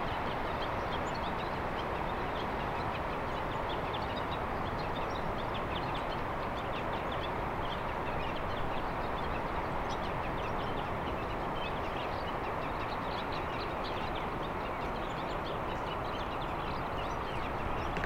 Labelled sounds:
Red Crossbill (Loxia curvirostra)
- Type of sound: call